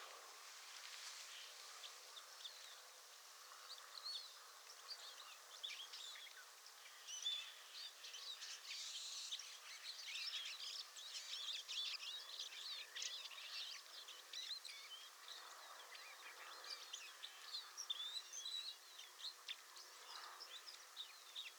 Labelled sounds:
Red Crossbill (Loxia curvirostra)